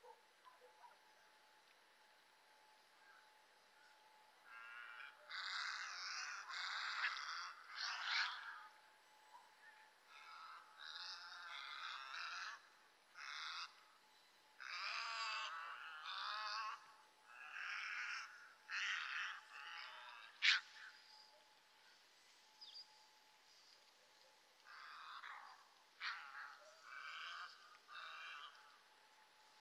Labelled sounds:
Little Egret (Egretta garzetta)
- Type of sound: call